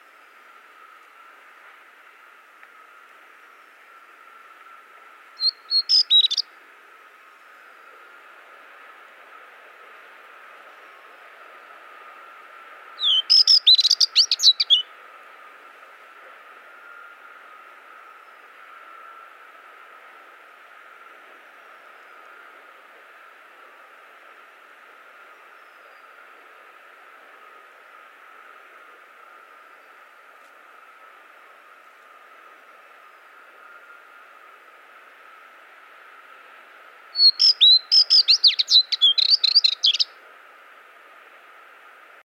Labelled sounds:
Spectacled Warbler (Curruca conspicillata)
- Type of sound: song